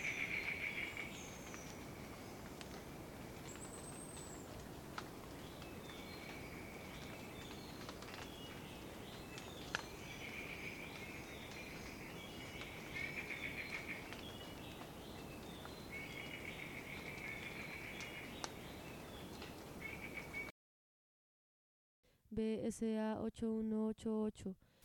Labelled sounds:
Grey-breasted Wood Wren (Henicorhina leucophrys)